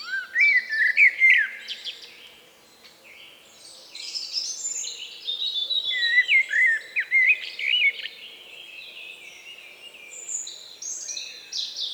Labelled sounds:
Common Blackbird (Turdus merula)
- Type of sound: song